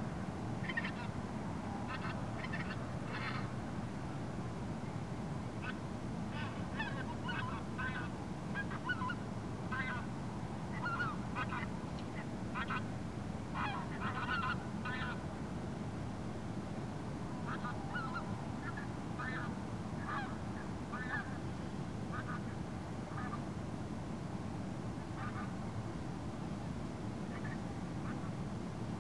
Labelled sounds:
Greater White-fronted Goose (Anser albifrons)
- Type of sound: nocturnal flight call